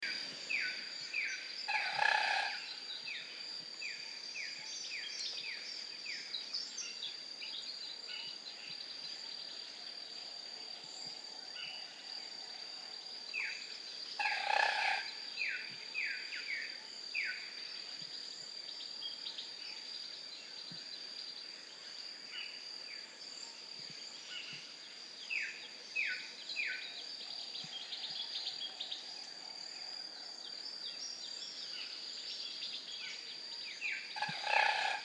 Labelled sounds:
African Broadbill (Smithornis capensis)
- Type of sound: song
- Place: Ruo Gorge, Mt Mulanje, Southern Region, Malawi
- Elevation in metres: 1100
- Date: 2020-11-29 05:00
- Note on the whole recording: Recording with FFT filter and Adapative noise reduction